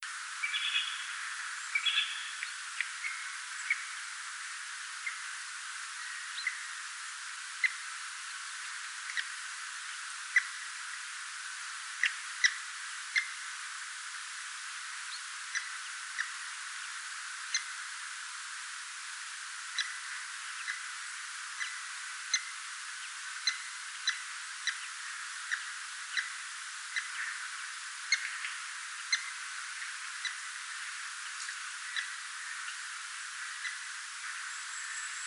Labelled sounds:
Grey-headed Woodpecker (Picus canus)
- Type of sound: call
- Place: Augsburg, Siebentischwald, east Siebenbrunner Quellflur, Germany
- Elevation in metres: 500
- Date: 2014-11-01 08:30
- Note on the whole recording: 'frightening call' & 'anxiety calls' --in mixed forest